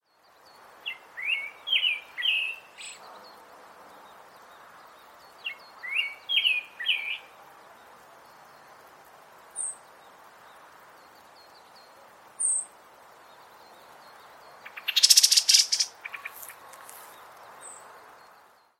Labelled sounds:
Pale Thrush (Turdus pallidus)
- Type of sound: alarm call, song
- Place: West Daejeon, South Korea
- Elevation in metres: 80
- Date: 2012-04-28 08:38
- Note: Bird singing from cover in bush at the edge of mixed woodland on hillside cemetery. Poorly seen as it flies away